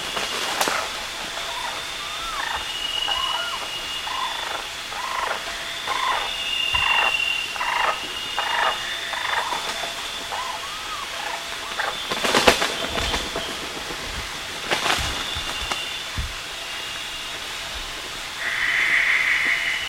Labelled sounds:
Band-tailed Guan (Penelope argyrotis)
- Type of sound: song